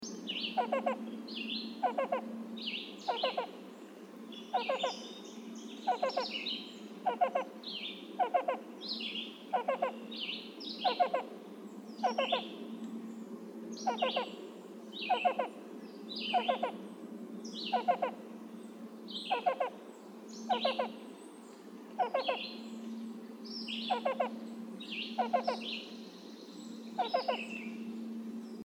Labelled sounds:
Black-billed Cuckoo (Coccyzus erythropthalmus)
- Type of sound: song
- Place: Beaver Brook Great Meadow, Hollis, Hillsborough County, New Hampshire, United States
- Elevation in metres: 60
- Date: 2019-07-02 10:30